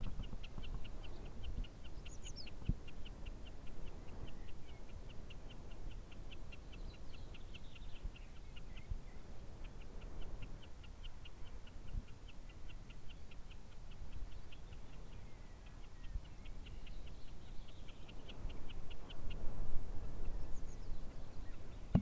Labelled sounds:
Common Snipe (Gallinago gallinago)
- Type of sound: song
- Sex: male
- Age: adult
- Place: Escampadouro, Angra do Heroísmo, Azores, Portugal
- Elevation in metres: 500
- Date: 2022-05-03 10:47